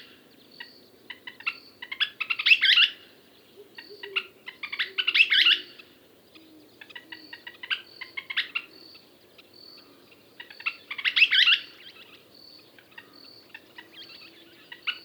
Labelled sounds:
Western Kingbird (Tyrannus verticalis)
- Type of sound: song